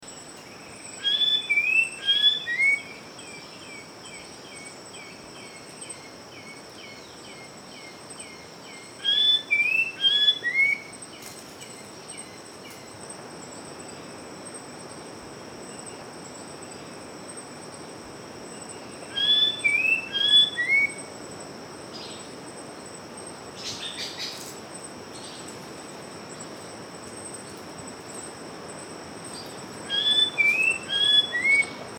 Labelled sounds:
Long-tailed Fantail (Rhipidura opistherythra)
- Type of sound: song
- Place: Tanimbar Islands: Site 1 Yamdena, Maluku, Indonesia
- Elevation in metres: 40
- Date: 2012-08-18 17:00